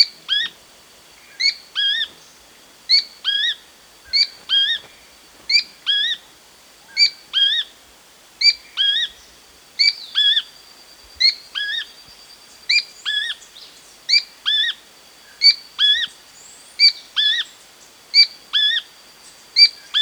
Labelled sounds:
Stripe-breasted Spinetail (Synallaxis cinnamomea)
- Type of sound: song